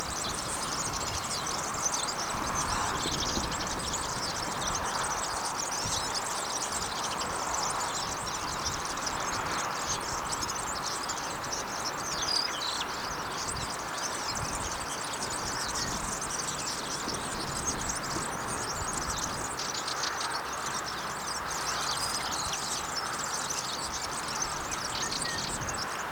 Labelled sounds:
European Serin (Serinus serinus)
- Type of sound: song
- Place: Santa Maria (near Tavira), Tavira, Faro, Portugal
- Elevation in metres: 0
- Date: 2019-12-09 12:19